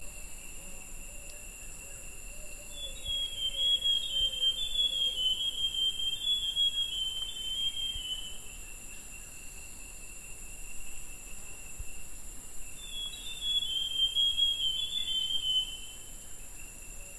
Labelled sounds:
Forest Scrub Robin (Cercotrichas leucosticta)
- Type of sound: song
- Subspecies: leucosticta
- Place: Parc National de la Forêt de Taï, Ivory Coast
- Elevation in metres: 130
- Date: 2014-06-08 09:00